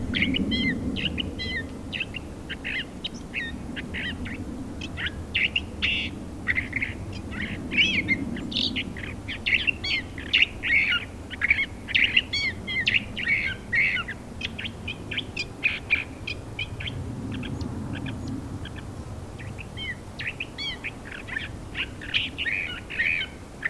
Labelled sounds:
California Thrasher (Toxostoma redivivum)
- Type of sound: song
- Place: Frank G. Bonelli Park, San Dimas, Los Angeles County, California, United States
- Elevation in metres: 300
- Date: 2018-01-28 10:27
- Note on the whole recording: Calls Recorded in coastal sage scrub with abundant prickly pear cactus and scattered Mexican elderberry. There appeared to be two thrashers singing during this recording (I could see two). Distances to the thrashers were about 30 and 40 meters. From my vantage point, the angle between them was about 20 degrees. The birds responded to playback of a sage thrasher recording. The location is in a park near and airport so it's somewhat noisy. Equipment: Sony PCM-M10 and a Sennheiser ME67. Edits to the file: trimmed and normalized to -3 dB